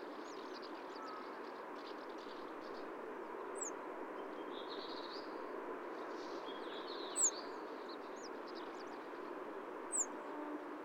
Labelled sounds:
Godlewski's Bunting (Emberiza godlewskii)